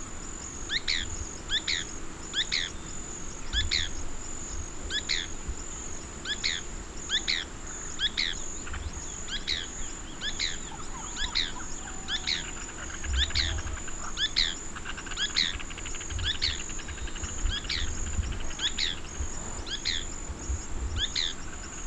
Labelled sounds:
Pale-breasted Spinetail (Synallaxis albescens)
- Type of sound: song